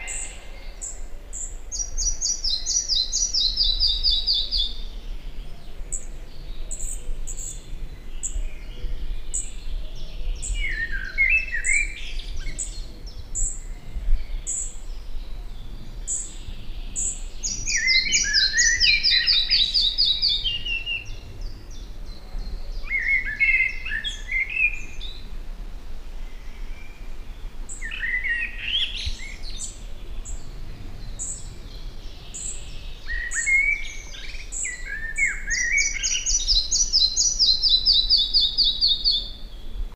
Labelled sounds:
Red-breasted Flycatcher (Ficedula parva)